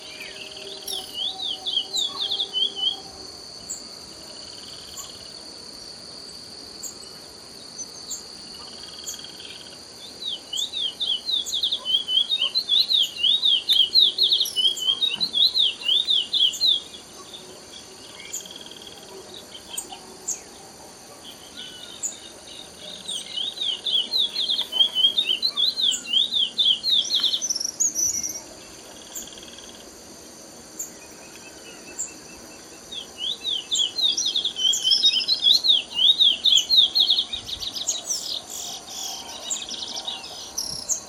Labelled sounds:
Chestnut-bellied Seed Finch (Sporophila angolensis)
- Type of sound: song
- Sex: male
- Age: adult
- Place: Piscicultura - Goiânia, Goiânia, Goiás, Brazil
- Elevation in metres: 700
- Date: 2023-01-25 16:38
- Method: in the hand